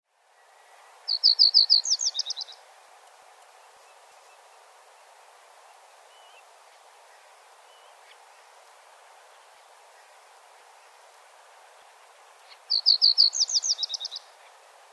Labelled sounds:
Common Reed Bunting (Emberiza schoeniclus)
- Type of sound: song
- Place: Drooggemaakte Grote Polder, Stompwijk, ZH, Netherlands
- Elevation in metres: -5
- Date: 2012-03-23 09:40
- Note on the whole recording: [52.091, 4.454]